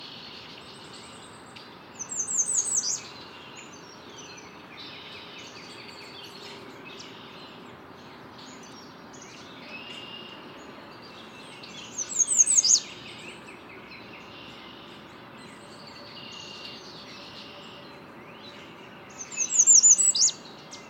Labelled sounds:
American Redstart (Setophaga ruticilla)
- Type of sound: song
- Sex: male
- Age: adult
- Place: Mine Falls, Nashua, Hillsborough County, New Hampshire, United States
- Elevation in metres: 50
- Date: 2021-05-15 05:30